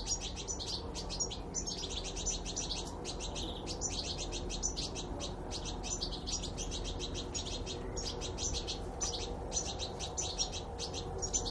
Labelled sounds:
European Goldfinch (Carduelis carduelis)